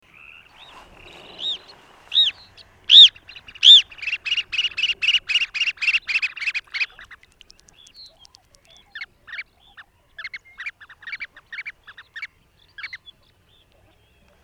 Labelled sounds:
Red Phalarope (Phalaropus fulicarius)
- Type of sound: call, display
- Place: Ikroavik Lake, Barrow, North Slope Borough, Alaska, United States
- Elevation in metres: 10
- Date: 2013-06-14 02:30